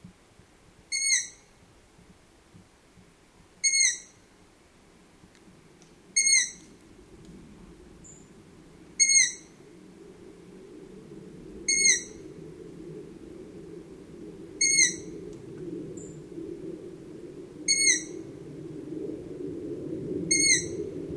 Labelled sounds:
Long-eared Owl (Asio otus)
- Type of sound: begging call